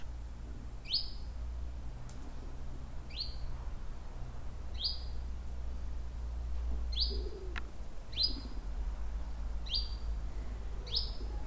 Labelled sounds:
Canary Islands Chiffchaff (Phylloscopus canariensis)
- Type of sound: call
- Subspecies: canariensis
- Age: adult
- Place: Agua García Forest (Tacoronte), Tenerife, Canary Islands, Spain
- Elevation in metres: 850
- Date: 2021-10-11 17:00
- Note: Bird calling inside the laurel forest